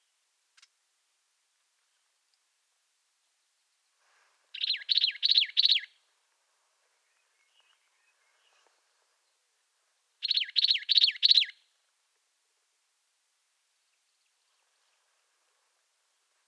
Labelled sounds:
Juniper Titmouse (Baeolophus ridgwayi)